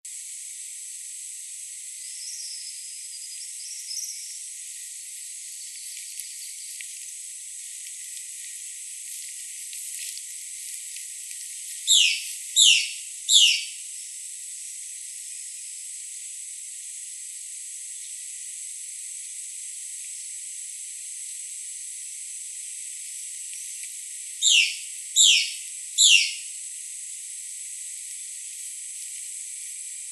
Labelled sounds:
Violaceous Jay (Cyanocorax violaceus)
- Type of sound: song
- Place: Finca San Jorge, Morelia/Caquetá, Colombia
- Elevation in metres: 240
- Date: 2020-04-12 11:00